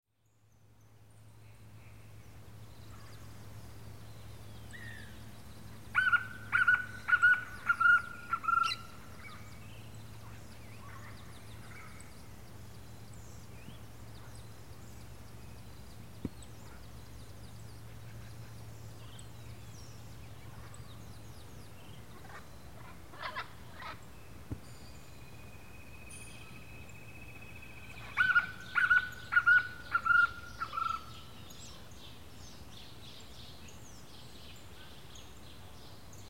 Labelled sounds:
White-eared Puffbird (Nystalus chacuru)
- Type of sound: song
- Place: Eldorado, Mato Grosso do Sul state, Brazil
- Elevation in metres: 340
- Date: 2008-07-09 8:24